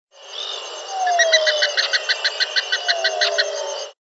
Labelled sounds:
Plumbeous Ibis (Theristicus caerulescens)
- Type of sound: song
- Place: Estancia 11 de Junio, Paraguay
- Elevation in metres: 11
- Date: 2000-04-29